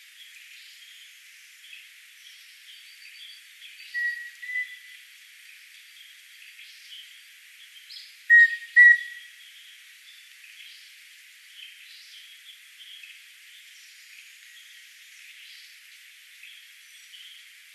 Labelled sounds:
Rufous-breasted Antthrush (Formicarius rufipectus)
- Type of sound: song